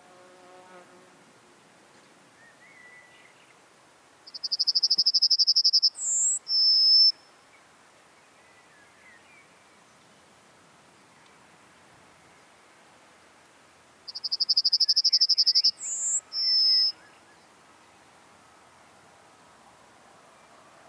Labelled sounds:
Yellowhammer (Emberiza citrinella)